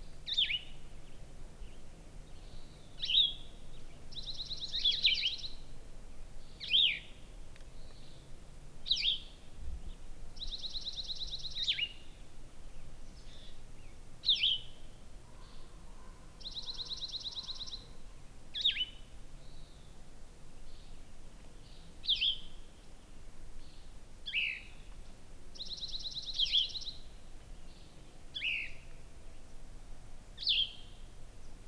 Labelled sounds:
Cassin's Vireo (Vireo cassinii)
- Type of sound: song